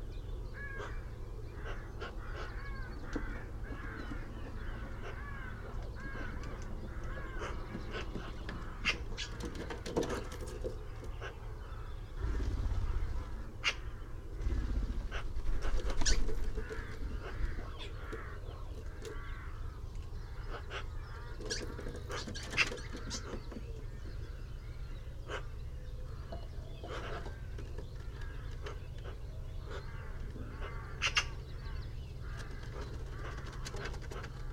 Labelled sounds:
Eurasian Magpie (Pica pica)
- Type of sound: call